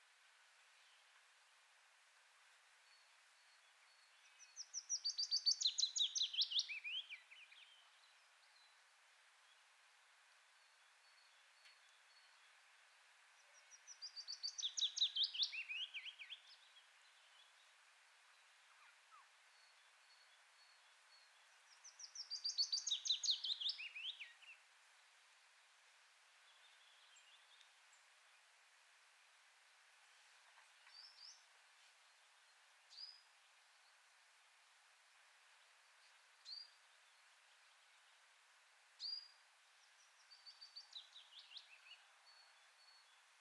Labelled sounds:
Willow Warbler (Phylloscopus trochilus)
- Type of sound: song